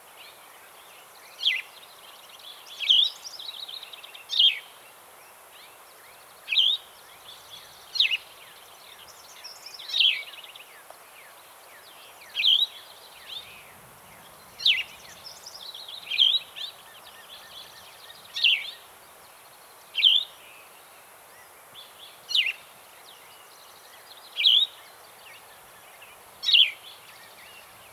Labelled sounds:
Plumbeous Vireo (Vireo plumbeus)
- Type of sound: song